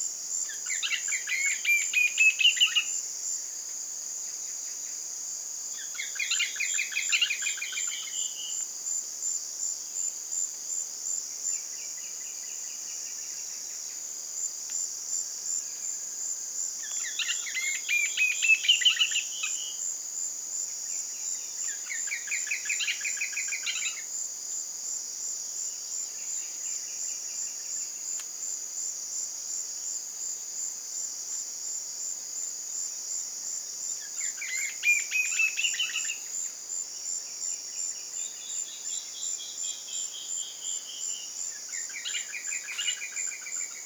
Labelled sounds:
Dusky Antbird (Cercomacroides tyrannina)
- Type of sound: duet, song
- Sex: female, male
- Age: adult
- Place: Pueblo Nuevo, Mitú, Colombia
- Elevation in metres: 200
- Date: 2023-03-07 6:30